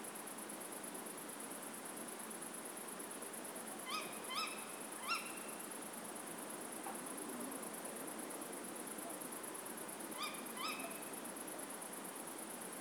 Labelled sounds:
Tawny Owl (Strix aluco)
- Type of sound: call